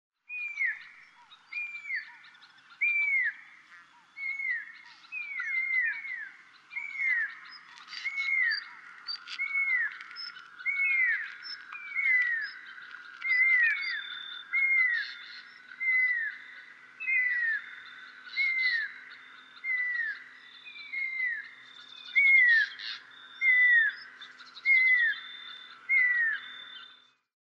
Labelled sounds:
Pearl-spotted Owlet (Glaucidium perlatum)
- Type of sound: call
- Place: South of Yabello, Ethiopia
- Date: 2015-12-15 18:30